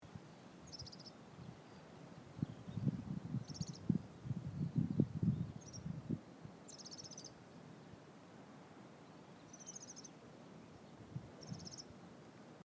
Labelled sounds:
European Serin (Serinus serinus)
- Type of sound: call
- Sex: male
- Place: Virkie, Shetland Islands, Scotland, United Kingdom
- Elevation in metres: 10
- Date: 2020-05-26 15:30
- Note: Series of calls from vagrant in garden